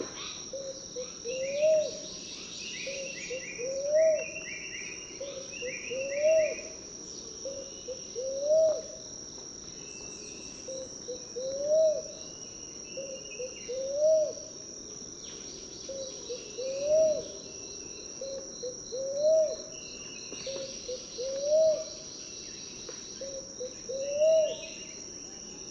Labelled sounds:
Philippine Cuckoo-Dove (Macropygia tenuirostris)
- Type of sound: song